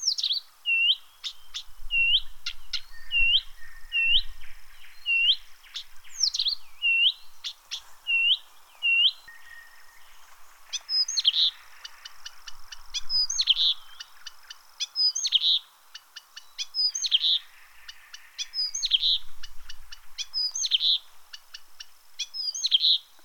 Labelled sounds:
Blyth's Reed Warbler (Acrocephalus dumetorum)